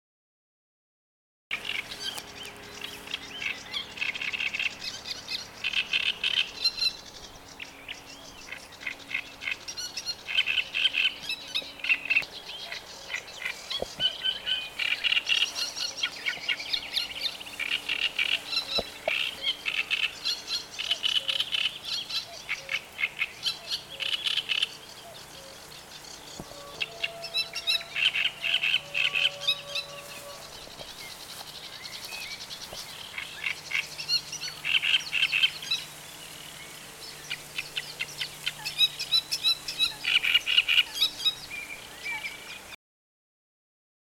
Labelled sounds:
Great Reed Warbler (Acrocephalus arundinaceus)
- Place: eBird hotspot: Warszawa--Zgorzała Lake, Poland
- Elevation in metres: 100
- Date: 2022-05-05 09:30